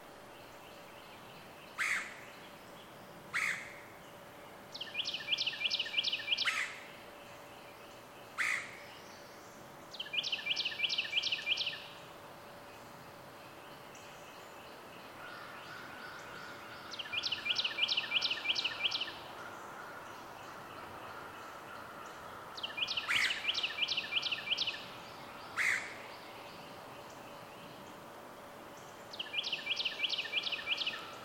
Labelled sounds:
Red-bellied Woodpecker (Melanerpes carolinus)
- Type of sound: call
- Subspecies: carolinus
- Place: Skidaway Island, Chatham County, GA USA, United States
- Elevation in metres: 4
- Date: 2014-04-19 14:30
- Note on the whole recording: Common garden species. Often at feeders. In a nearby deciduous tree